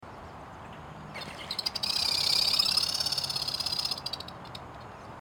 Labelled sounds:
Australasian Grebe (Tachybaptus novaehollandiae)
- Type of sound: call
- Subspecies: novaehollandiae
- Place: Royal Park (near Parkville), Victoria, Australia
- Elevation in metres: 40
- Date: 2011-12-30 10:00
- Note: A bird in breeding plumage calling from the water